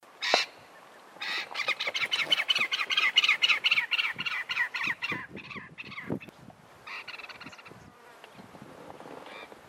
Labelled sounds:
Great Spotted Cuckoo (Clamator glandarius)
- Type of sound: alarm call
- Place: Mountain Zebra Park, Cradock, Eastern Cape, South Africa
- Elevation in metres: 1100
- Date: 2017-10-07 04:30
- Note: Bird responding to call up in Acacia woodland in Spring